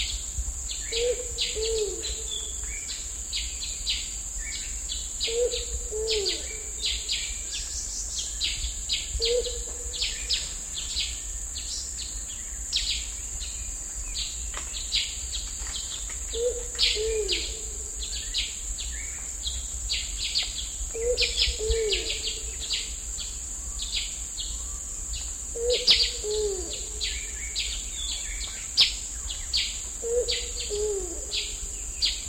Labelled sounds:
Bornean Ground Cuckoo (Carpococcyx radiceus)
- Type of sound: song